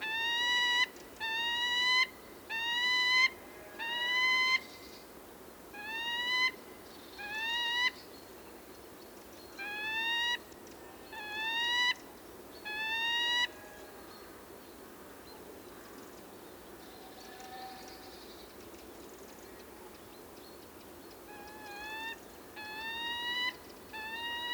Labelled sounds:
Peregrine Falcon (Falco peregrinus)
- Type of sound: call